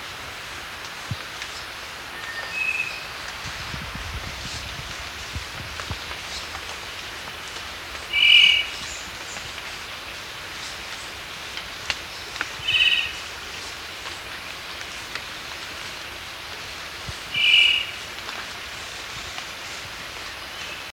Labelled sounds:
Speckled Nightingale-Thrush (Catharus maculatus)
- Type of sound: song